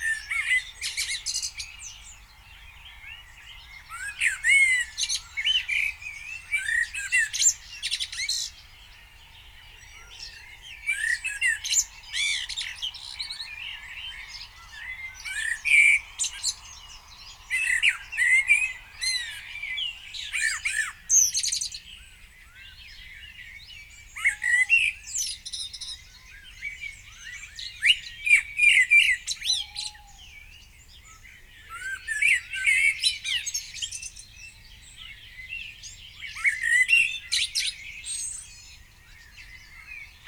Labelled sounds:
Common Blackbird (Turdus merula)
- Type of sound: song